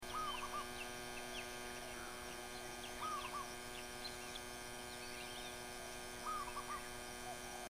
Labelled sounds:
Zebra Dove (Geopelia striata)
- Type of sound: song
- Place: Sorng Rokavorn Community Forest, Oddar Meanchey Province, Cambodia
- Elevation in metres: 60
- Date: 2010-11-27 08:30